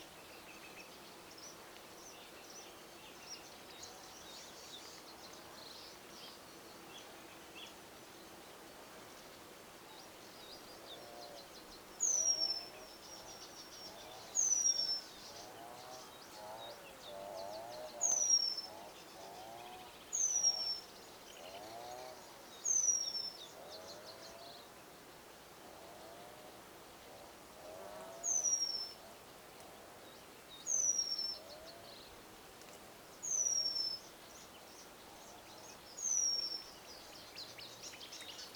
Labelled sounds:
Eurasian Penduline Tit (Remiz pendulinus)
- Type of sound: call-song